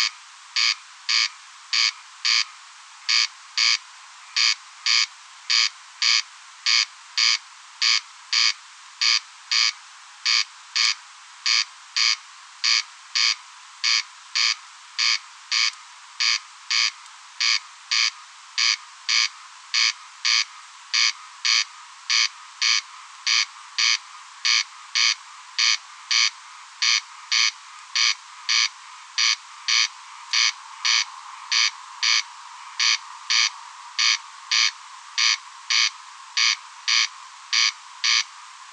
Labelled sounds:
Corn Crake (Crex crex)
- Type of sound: song